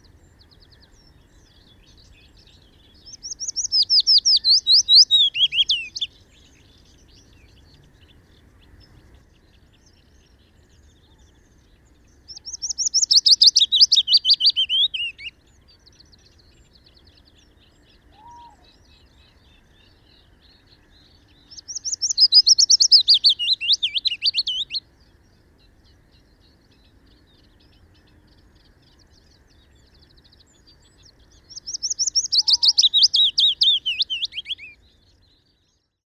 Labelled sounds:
Willow Warbler (Phylloscopus trochilus)
- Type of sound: song